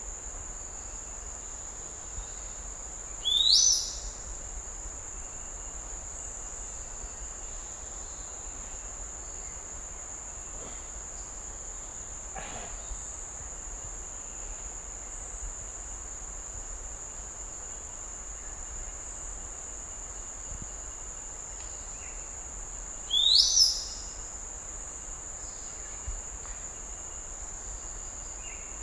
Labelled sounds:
Sao Tome Grosbeak (Crithagra concolor)
- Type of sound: call
- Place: Monte Carmo, Sao Tome
- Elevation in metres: 130
- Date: 2016-08-12 16:00